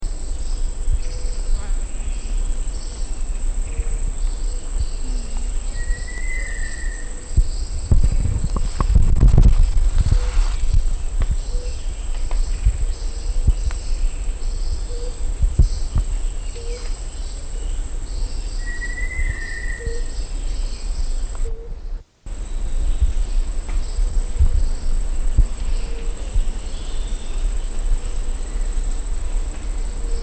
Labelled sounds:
Little Tinamou (Crypturellus soui)
- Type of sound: song
- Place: Rio Palenque, Patricia Pilar, Pichincha, Ecuador
- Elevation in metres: 250
- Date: 2005-04-24 8:00